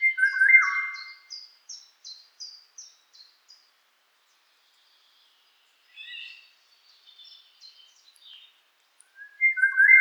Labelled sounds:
Eurasian Golden Oriole (Oriolus oriolus)